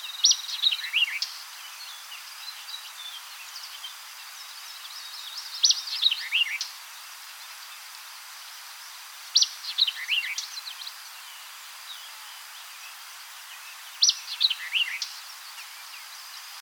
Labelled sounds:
White-eyed Vireo (Vireo griseus)
- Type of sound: song